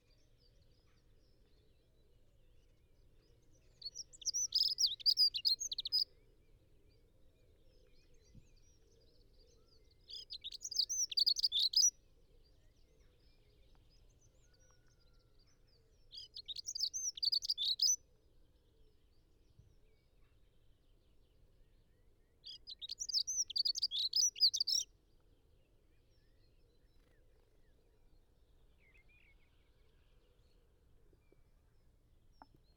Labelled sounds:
Dunnock (Prunella modularis)
- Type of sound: song